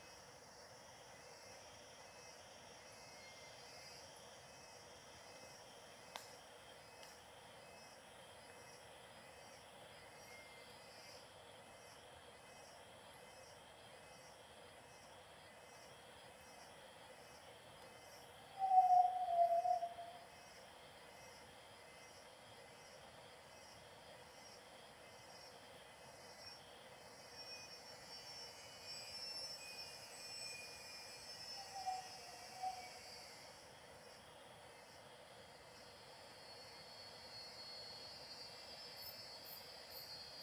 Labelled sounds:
Yellow-legged Tinamou (Crypturellus noctivagus)
- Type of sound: song